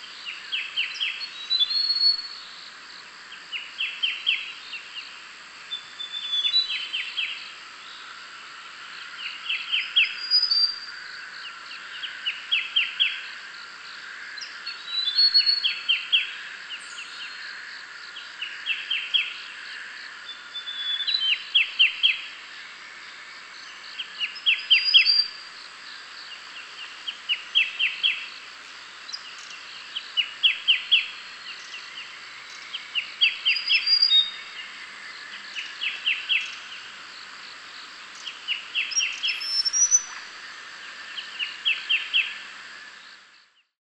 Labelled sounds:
Blyth's Shrike-babbler (Pteruthius aeralatus)